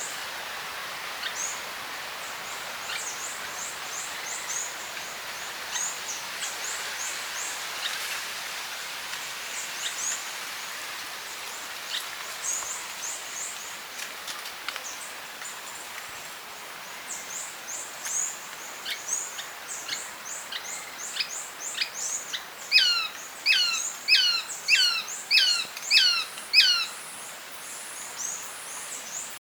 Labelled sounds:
Ochre-bellied Flycatcher (Mionectes oleagineus)
- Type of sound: call